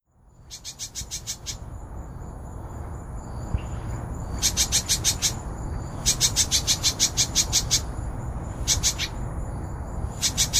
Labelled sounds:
Little Spiderhunter (Arachnothera longirostra)
- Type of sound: call
- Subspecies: cinireicollis
- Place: Dairy Farm Nature Park, Singapore
- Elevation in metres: 50
- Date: 2015-01-03 17:30